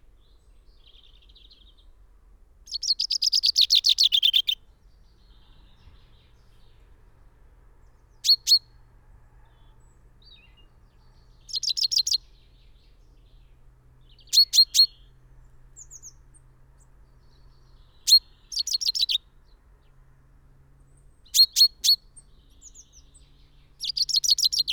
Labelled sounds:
Common Chaffinch (Fringilla coelebs)